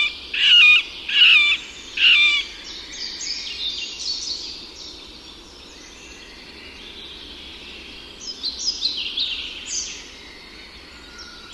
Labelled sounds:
Middle Spotted Woodpecker (Dendrocoptes medius)